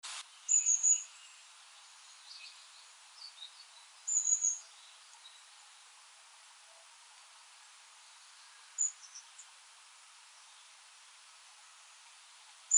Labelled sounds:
Long-tailed Tit (Aegithalos caudatus)
- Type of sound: call
- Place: Augsburg, Haunstetten-Ost, east of awo-heim in the wood, Germany
- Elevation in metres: 500
- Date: 2018-01-24 10:30